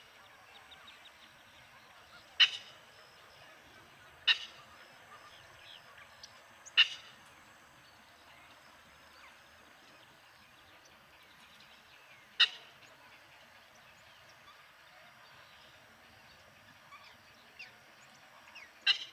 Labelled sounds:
King Rail (Rallus elegans)
- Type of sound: call